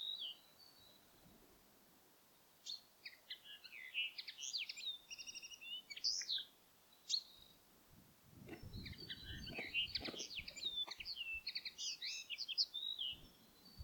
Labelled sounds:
Common Linnet (Linaria cannabina)
- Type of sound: song